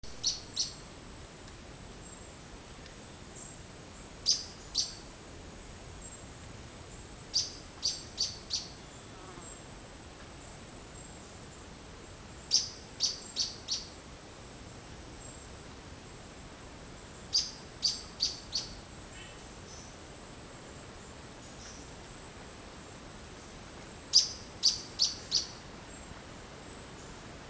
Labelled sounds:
Spotted Antbird (Hylophylax naevioides)
- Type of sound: call
- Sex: female
- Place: Tutunendo, Quibdó, Chocó, Colombia
- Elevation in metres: 80
- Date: 2018-09-14 16:55